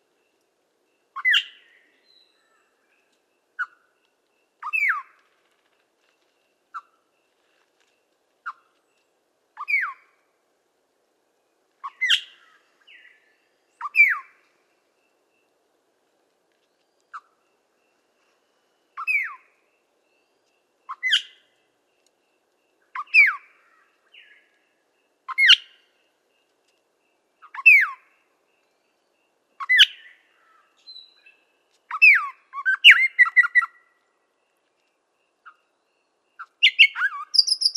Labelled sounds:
Blue Mockingbird (Melanotis caerulescens)